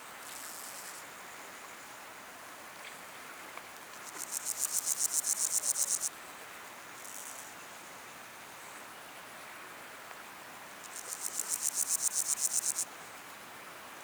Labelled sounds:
Meadow Grasshopper (Pseudochorthippus parallelus)
- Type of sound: calling song